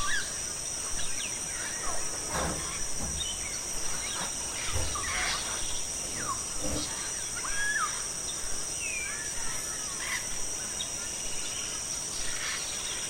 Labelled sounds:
Grey Parrot (Psittacus erithacus)
- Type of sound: song